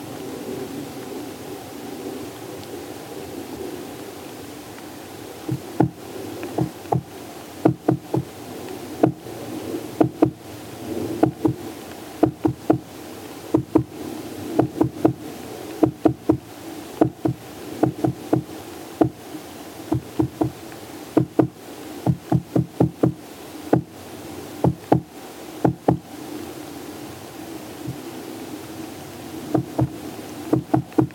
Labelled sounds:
Black Woodpecker (Dryocopus martius)
- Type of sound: drumming